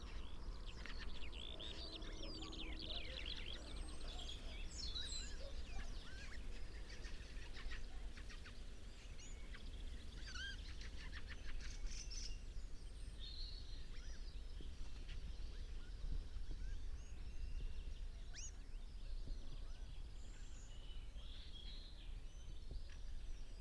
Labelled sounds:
Fieldfare (Turdus pilaris)
- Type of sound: call, flight call
- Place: Ryedale District (near West Heslerton), North Yorkshire, England, United Kingdom
- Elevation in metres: 170
- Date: 2016-04-04 07:23